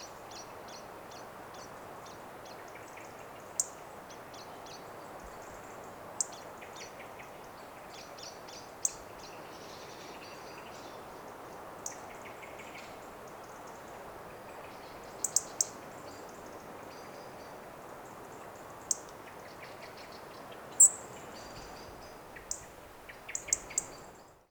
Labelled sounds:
European Robin (Erithacus rubecula)
- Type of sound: call